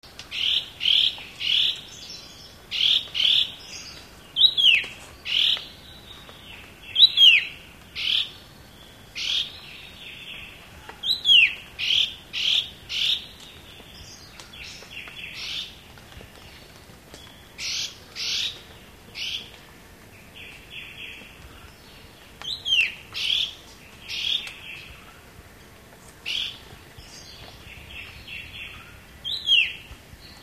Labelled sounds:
Temminck's Babbler (Pellorneum pyrrogenys)
- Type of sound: call, song
- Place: Mount Kinabalu, Sabah, Borneo, Malaysia
- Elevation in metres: 1500